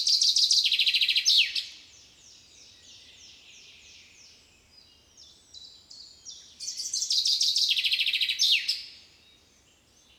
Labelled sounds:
Common Chaffinch (Fringilla coelebs)
- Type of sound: song